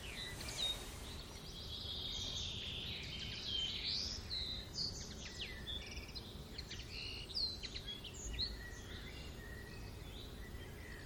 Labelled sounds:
Common Linnet (Linaria cannabina)
- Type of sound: call, song
- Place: Region Hannover (near Uetze), Niedersachsen, Germany
- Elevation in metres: 60
- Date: 2021-06-21 06:28
- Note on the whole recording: Tascam DR-05X – recording not modified. Habitat: House gardens